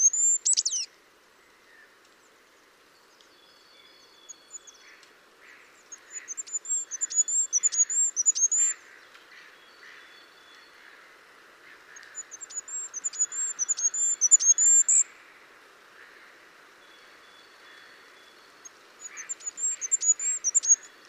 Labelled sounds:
Goldcrest (Regulus regulus)
- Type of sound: song